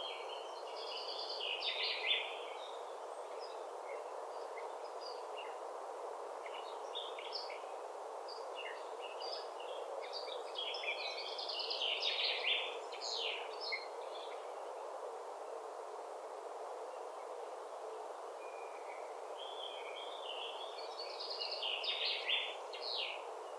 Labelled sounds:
Common Chaffinch (Fringilla coelebs)
- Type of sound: song